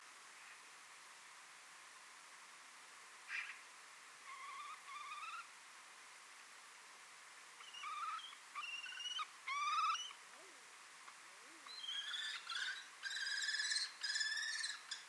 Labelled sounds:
Common Kestrel (Falco tinnunculus)
- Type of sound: call
- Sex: female, male
- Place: Straumsbukta, Norway
- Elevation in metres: 20
- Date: 2014-05-08 04:00
- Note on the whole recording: Mic placed under nest all night